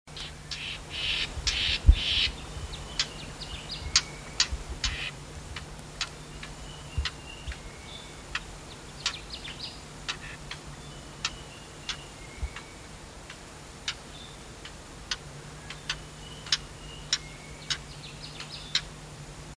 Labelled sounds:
Mountain Mouse-warbler (Origma robusta)
- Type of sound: response to playback
- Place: Lake Habbema trek, Snow Mountains, Papua, Indonesia
- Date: 2002-06-15 09:00